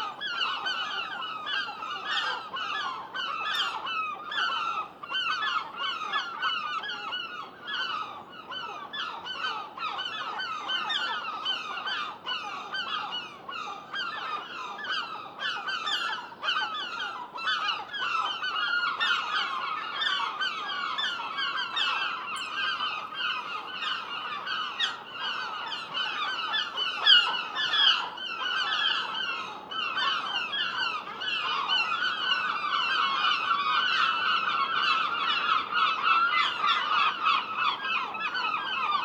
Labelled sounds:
European Herring Gull (Larus argentatus)
- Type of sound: call